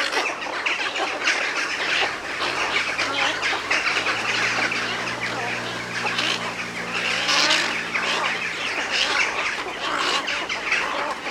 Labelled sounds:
Western Cattle Egret (Bubulcus ibis)